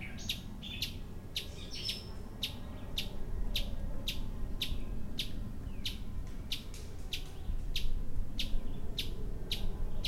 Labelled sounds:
Ovenbird (Seiurus aurocapilla)
- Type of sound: alarm call